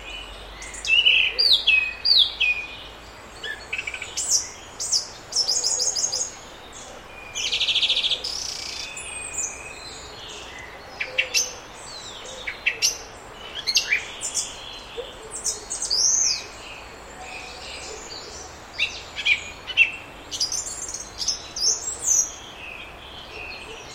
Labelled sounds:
Song Thrush (Turdus philomelos)
- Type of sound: song